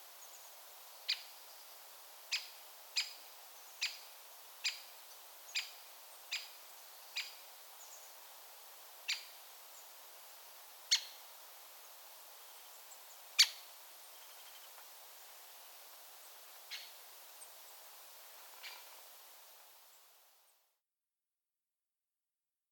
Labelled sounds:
Great Spotted Woodpecker (Dendrocopos major)
- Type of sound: call